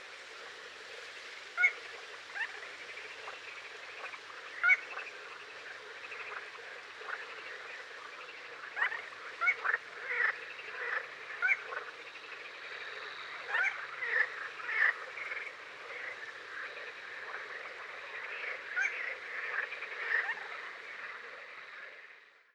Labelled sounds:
Little Crake (Zapornia parva)
- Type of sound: song